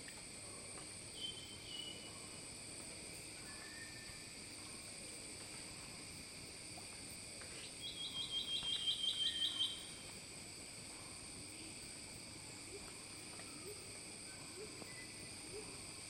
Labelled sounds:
Frilled Monarch (Arses telescopthalmus)
- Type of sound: call